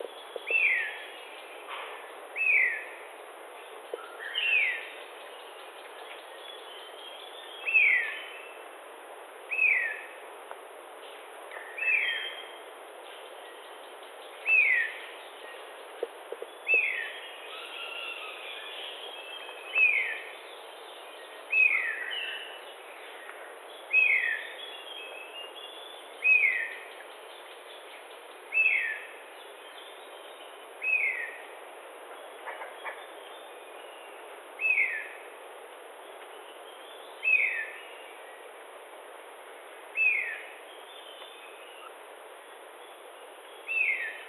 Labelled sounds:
White-chested Alethe (Chamaetylas fuelleborni)
- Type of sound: call
- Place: Dibililo camp, Mafwemiro forest, Mpwapwa, Dodoma Region, Tanzania
- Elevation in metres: 1972
- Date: 2019-06-12 07:28